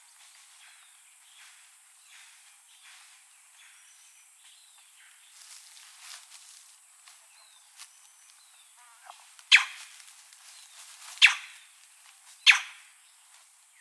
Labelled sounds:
Crested Coua (Coua cristata)
- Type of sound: call